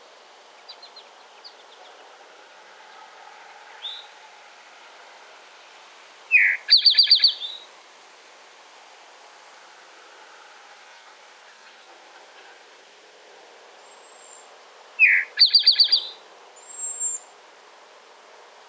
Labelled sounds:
Eastern Towhee (Pipilo erythrophthalmus)